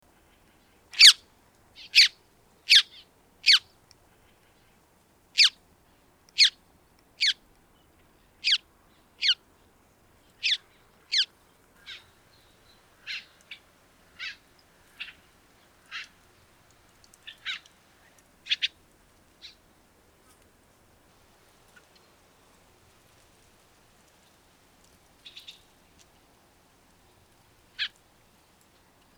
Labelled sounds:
Tricolored Blackbird (Agelaius tricolor)
- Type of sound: call
- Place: Algoma Road, Klamath Falls, Klamath Co., Oregon, United States
- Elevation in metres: 1300
- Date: 2013-07-18 10:00
- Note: natural vocalizations; calls from a female bird flying from a large juniper tree at an agricultural/shrubland interface back towards the agricultural area. There were some older juvenile birds in the flock and the females were flying in and out to get food, so I suspect this female was attending a fledgling